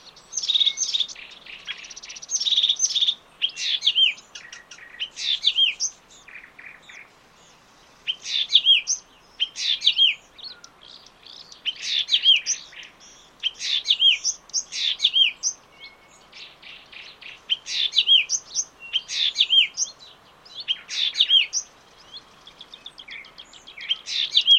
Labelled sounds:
Blyth's Reed Warbler (Acrocephalus dumetorum)
- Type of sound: song